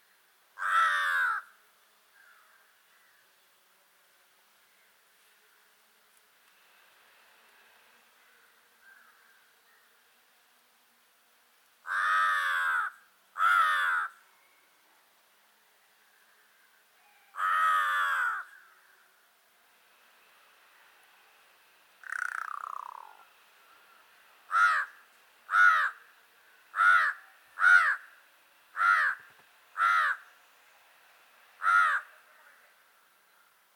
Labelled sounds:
Indian Jungle Crow (Corvus culminatus)
- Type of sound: call